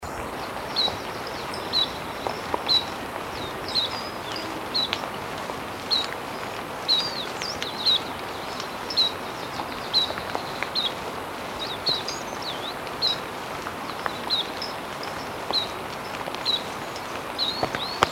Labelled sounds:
Orange-banded Flycatcher (Nephelomyias lintoni)
- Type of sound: dawn song
- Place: Zamora-Chinchipe: camp on Ventanilla-Christopher Parson trail, Reserva Tapichalaca, Ecuador
- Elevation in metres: 2750
- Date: 2005-09-01 05:45